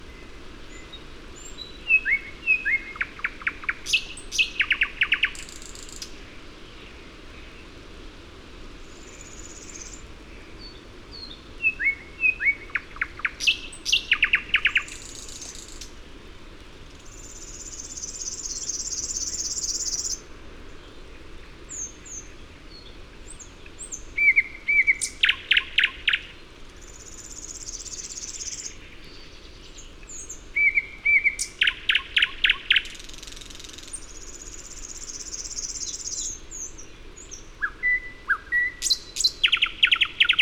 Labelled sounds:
Thrush Nightingale (Luscinia luscinia)
- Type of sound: song
- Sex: male
- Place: Gmina Białowieża (near Białowieża), Hajnówka County, Podlaskie Voivodeship, Poland
- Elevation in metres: 150
- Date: 2014-05-16 05:11
- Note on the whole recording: Thrush nightingale soundscape ... not filtered ... parabolic ... windy